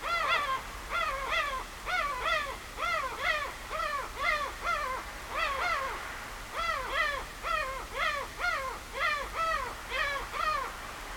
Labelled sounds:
Black-tailed Gull (Larus crassirostris)